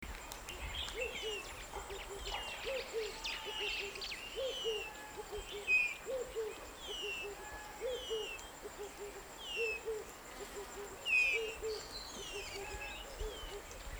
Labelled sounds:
Red-eyed Dove (Streptopelia semitorquata)
- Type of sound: call, song
- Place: Kerio Valley, Kenya
- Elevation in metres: 1100
- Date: 2012-03-01 00:00